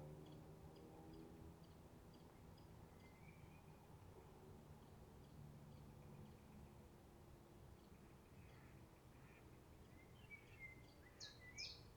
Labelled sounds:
Common Chiffchaff (Phylloscopus collybita)